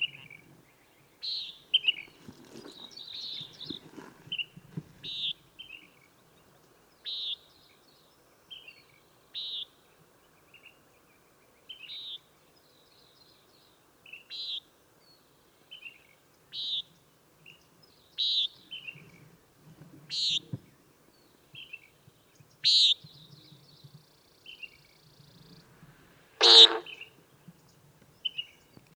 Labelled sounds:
Common Nighthawk (Chordeiles minor)